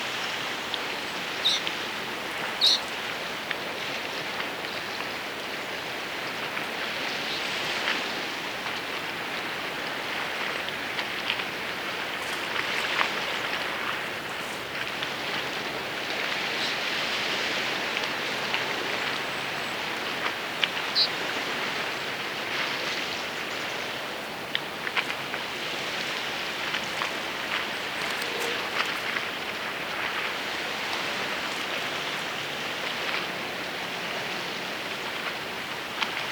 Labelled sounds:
Common Reed Bunting (Emberiza schoeniclus)
- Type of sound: call
- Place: Rheindelta: Neuer Rhein Mündung, Hard, Vorarlberg, Austria
- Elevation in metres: 400
- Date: 2021-03-12 12:00
- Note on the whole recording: from recording unattended for a few minutes, windy, from (0:39) also Robin (Erithacus rubecula)